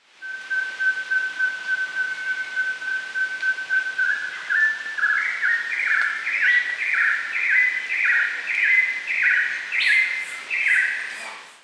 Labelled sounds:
Green-legged Partridge (Tropicoperdix chloropus)
- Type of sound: song
- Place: KM 16-18, Kaengkrachan NP, Thailand
- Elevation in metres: 380
- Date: 2014-07-25 08:00